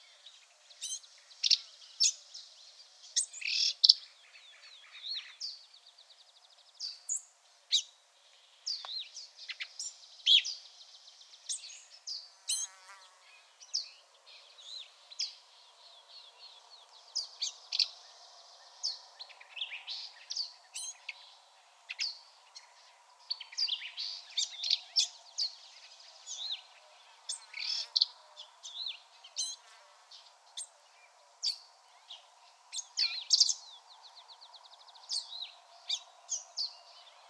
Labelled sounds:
Black-capped Vireo (Vireo atricapilla)
- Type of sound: song